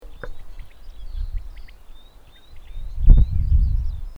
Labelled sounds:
Common Quail (Coturnix coturnix)
- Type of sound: call
- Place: Swinister (near Sandwick), Shetland Islands, Scotland, United Kingdom
- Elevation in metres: 30
- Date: 2020-06-10 07:30
- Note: Calls from migrant in damp meadow